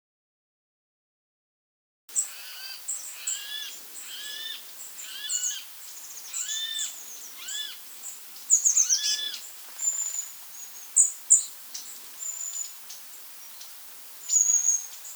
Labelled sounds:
Water Rail (Rallus aquaticus)
- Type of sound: call
- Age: adult
- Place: Zellsee Südteich, Weilheim-Schongau (near Wessobrunn), Oberbayern, Bayern, Germany
- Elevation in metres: 600
- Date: 2015-09-20 11:46
- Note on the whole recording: calls more than 7 minutes in the reed